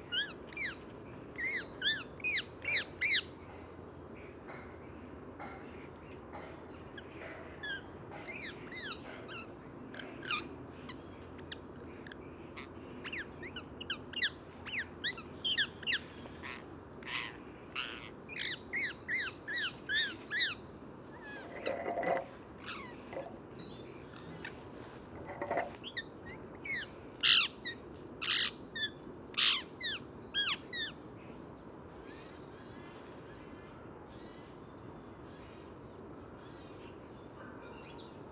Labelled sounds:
Rose-ringed Parakeet (Psittacula krameri)
- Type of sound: song